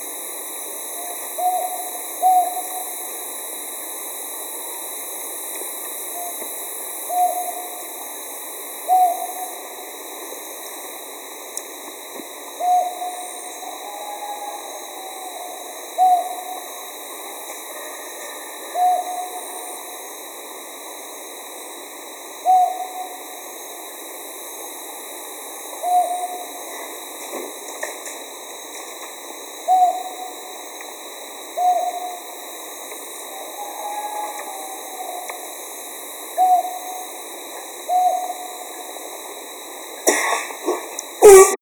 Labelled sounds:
Pemba Scops Owl (Otus pembaensis)
- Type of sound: song